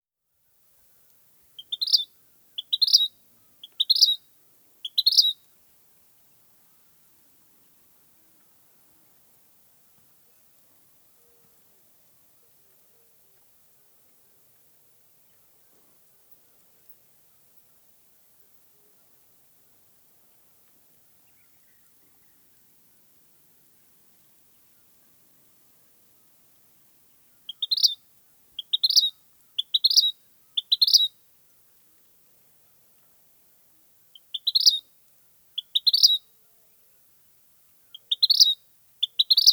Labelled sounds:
Vermilion Flycatcher (Pyrocephalus obscurus)
- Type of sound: song
- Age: adult
- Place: Madera Canyon area, AZ, United States
- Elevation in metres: 1500
- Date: 2022-05-04 04:45
- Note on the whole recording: pre dawn, too dark to see, long intervals cut in half